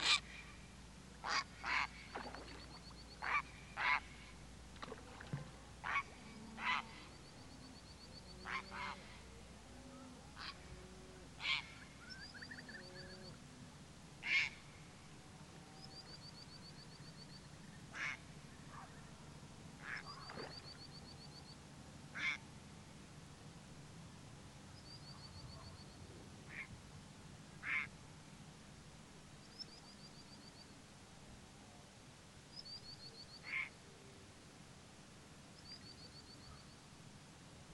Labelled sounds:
Grey Heron (Ardea cinerea)
- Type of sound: nocturnal flight call